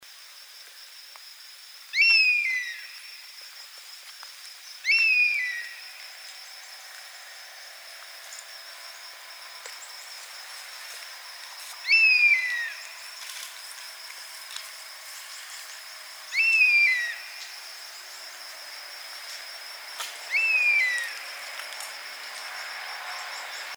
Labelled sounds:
Barred Hawk (Morphnarchus princeps)
- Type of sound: call
- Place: Afluente, San Martin, Peru
- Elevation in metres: 1400
- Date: 2013-06-29 09:30
- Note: Natural vocalizations in flight from a bird that was carrying a snake flying high over road towards a site where there was a presumed nest (the bird had crossed the road during the course of the morning, several times returning to the same spot)